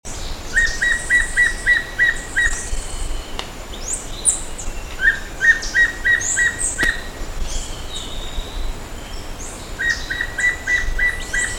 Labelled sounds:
Wing-barred Piprites (Piprites chloris)